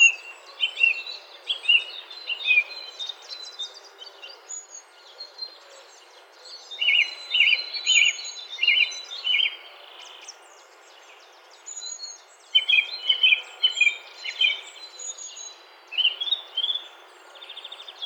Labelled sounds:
Song Thrush (Turdus philomelos)
- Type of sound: song